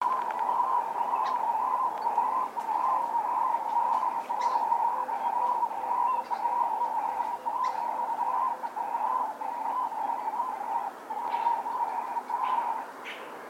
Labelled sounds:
Violet Turaco (Tauraco violaceus)
- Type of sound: call
- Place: Odumase Krobo, Shai Osudoku, Eastern Region, Ghana
- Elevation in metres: 50
- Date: 2022-12-29 08:00